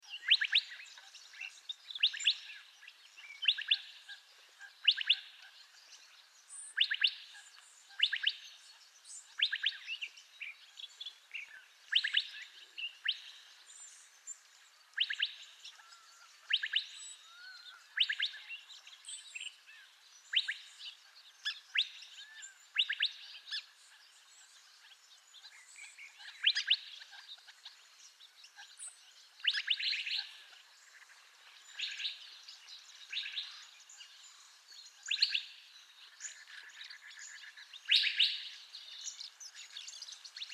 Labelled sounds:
Curve-billed Thrasher (Toxostoma curvirostre)
- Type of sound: call
- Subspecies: celsum
- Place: Portal, Arizona, United States
- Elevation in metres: 1400
- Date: 2019-09-16 06:50
- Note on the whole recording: two birds counter-calling; I progressively switched to the louder, closer bird; classic calls plus some quiet chortling throughout the second half